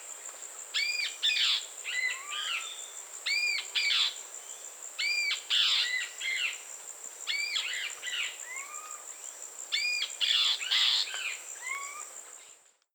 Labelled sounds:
Peruvian Warbling Antbird (Hypocnemis peruviana)
- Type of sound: call
- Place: Reserva Natural Palmarí, Rio Javarí, AM, Brazil
- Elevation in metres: 80
- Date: 2018-09-22 10:00